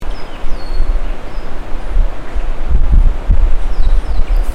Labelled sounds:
Red-bellied Grackle (Hypopyrrhus pyrohypogaster)
- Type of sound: call
- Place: La Estrella, Antioquia, Colombia
- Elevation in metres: 2100
- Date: 2017-07-05 16:00
- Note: same flock as XC465697. but some minutes later